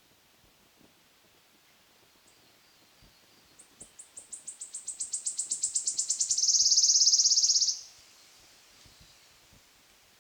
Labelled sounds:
Wood Warbler (Phylloscopus sibilatrix)
- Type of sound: song